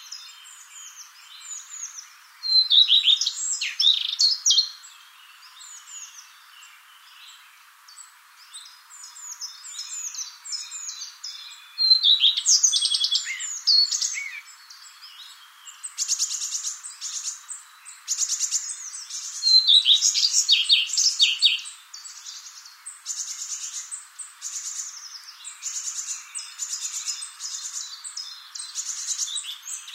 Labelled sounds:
Common Redstart (Phoenicurus phoenicurus)
- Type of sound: song